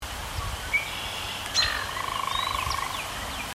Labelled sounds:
Bufflehead (Bucephala albeola)
- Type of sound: call
- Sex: female
- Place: Tama (near Burlington), Des Moines, Iowa, United States
- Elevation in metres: 220
- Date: 2019-04-13 18:00
- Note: About 100ft away in pond surrounded by deciduous woodland. Same individual as XC470952